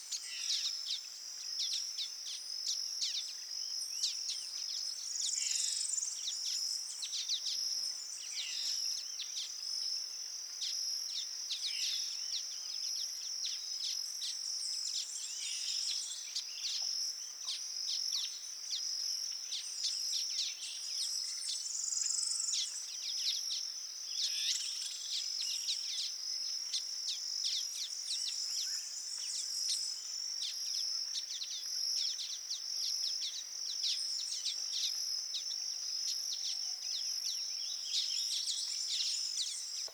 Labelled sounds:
Common Waxbill (Estrilda astrild)
- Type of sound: call
- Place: inland from Joinville ('Santo do Pirai'), Santa Catarina [approx location], Brazil
- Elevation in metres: 20
- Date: 2017-11-17 07:58